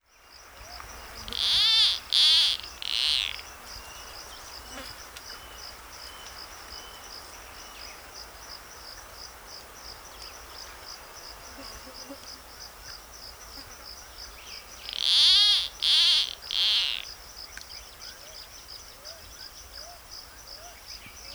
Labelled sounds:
White-tipped Plantcutter (Phytotoma rutila)
- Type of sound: song
- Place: San José de las Salinas, Córdoba, Argentina
- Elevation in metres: 190
- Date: 2018-11-27 18:00